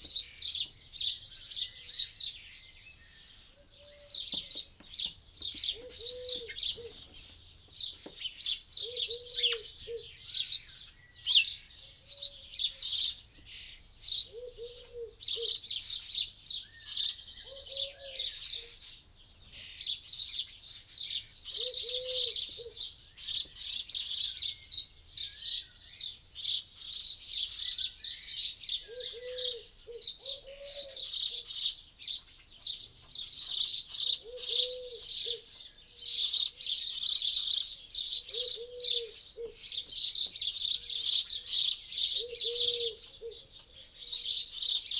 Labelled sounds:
House Sparrow (Passer domesticus)
- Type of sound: call